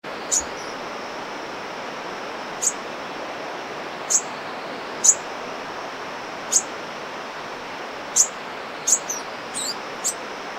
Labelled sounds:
Black-throated Sunbird (Aethopyga saturata)
- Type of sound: call, song
- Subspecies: saturata
- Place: Tingtibi, Zhemgang, Bhutan
- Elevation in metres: 850
- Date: 2012-11-12 15:00
- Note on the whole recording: A male calling and singing from a bush line next to the road overlooking a river